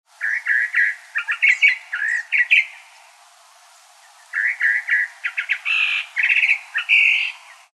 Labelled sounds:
Tropical Mockingbird (Mimus gilvus)
- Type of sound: song
- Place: Zapatoca, Santander Department, Colombia
- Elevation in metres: 850
- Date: 2008-04-10 08:45